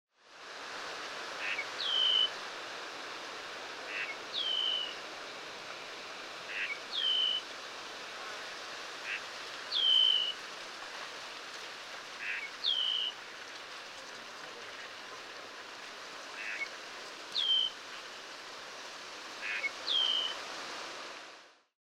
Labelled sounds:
Golden-breasted Bunting (Emberiza flaviventris)